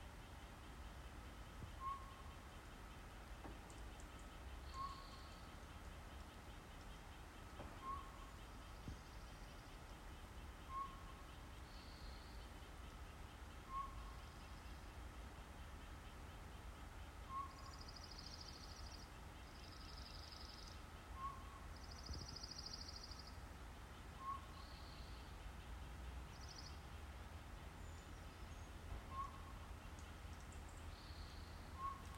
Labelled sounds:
Northern Pygmy Owl (Glaucidium californicum)
- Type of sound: song